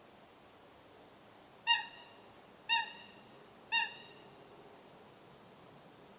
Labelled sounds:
Eurasian Coot (Fulica atra)
- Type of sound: flight call, nocturnal flight call
- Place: Bidasoaldea (near Hondarribia), Gipuzkoa, Euskadi, Spain
- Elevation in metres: 10
- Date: 2021-04-20 23:30